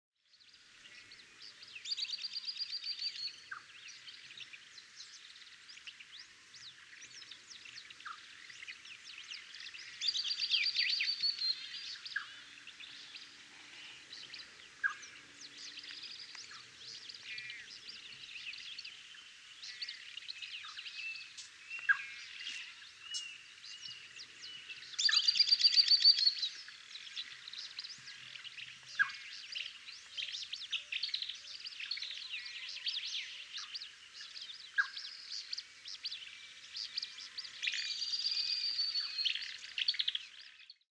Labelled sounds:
Southern Beardless Tyrannulet (Camptostoma obsoletum)